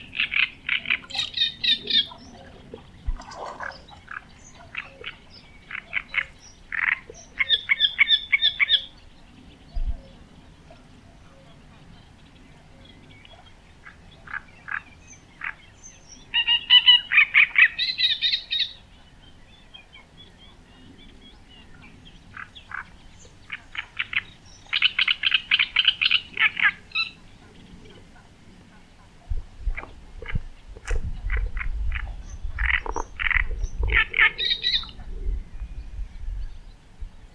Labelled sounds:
Great Reed Warbler (Acrocephalus arundinaceus)
- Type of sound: song